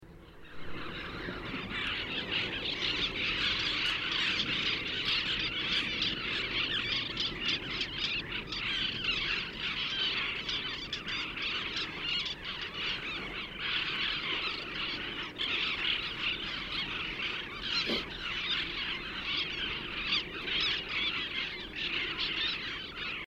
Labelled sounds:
White-winged Tern (Chlidonias leucopterus)
- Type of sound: call
- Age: adult
- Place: Gayal, Al Bad, Tabuk Province, Saudi Arabia
- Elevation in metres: 0
- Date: 2021-05-05 19:00